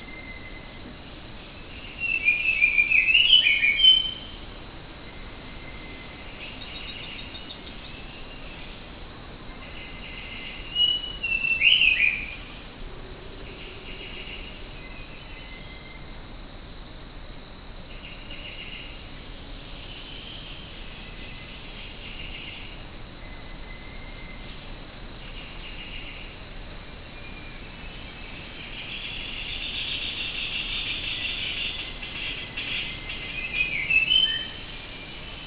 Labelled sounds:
Pale Blue Flycatcher (Cyornis unicolor)
- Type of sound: song